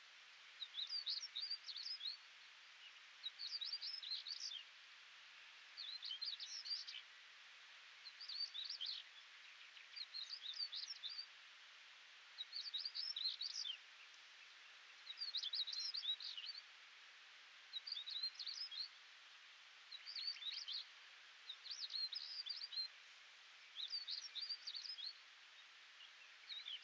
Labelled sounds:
European Stonechat (Saxicola rubicola)
- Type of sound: song